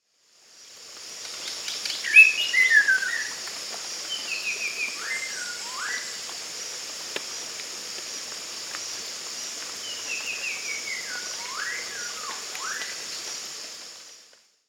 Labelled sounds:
White-crowned Shama (Copsychus stricklandii)
- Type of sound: song
- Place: Lower Kinabatangan River, Sabah, Borneo, Malaysia
- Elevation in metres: 10
- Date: 2012-11-14 08:30